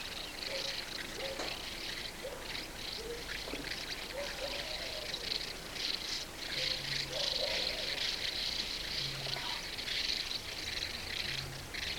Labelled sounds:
Siberian House Martin (Delichon lagopodum)